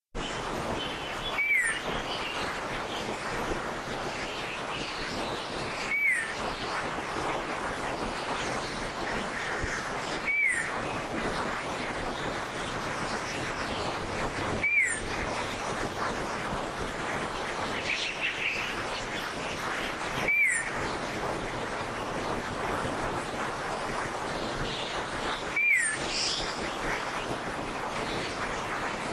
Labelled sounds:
Spotted Wood Kingfisher (Actenoides lindsayi)
- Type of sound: song
- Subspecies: moseleyi
- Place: Mount Kanlaon, Negros, Philippines
- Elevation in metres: 300
- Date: 2012-03-15